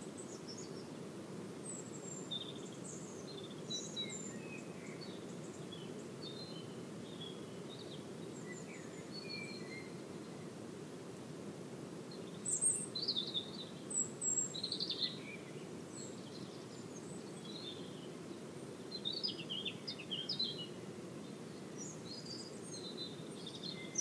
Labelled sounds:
European Robin (Erithacus rubecula)